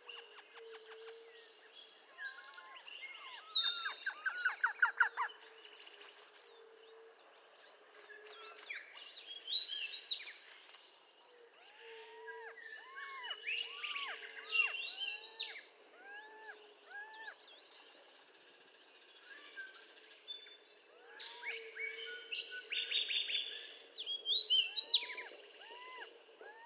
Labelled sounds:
Citreoline Trogon (Trogon citreolus)
- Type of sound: song